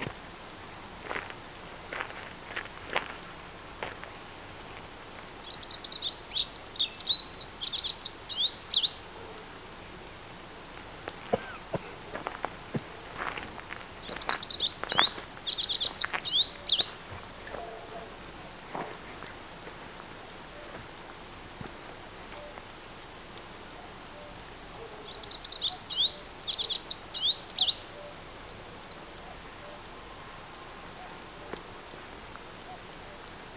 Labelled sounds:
Olive-backed Pipit (Anthus hodgsoni)
- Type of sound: song